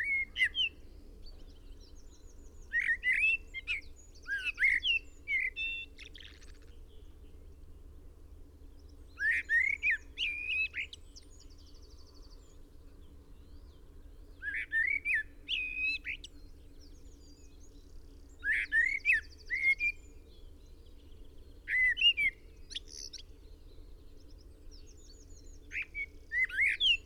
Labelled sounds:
Common Blackbird (Turdus merula)
- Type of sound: song